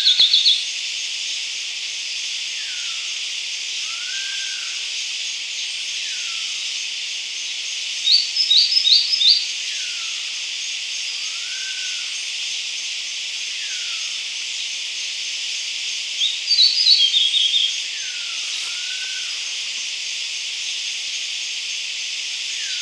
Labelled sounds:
White-spectacled Warbler (Phylloscopus intermedius)
- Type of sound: song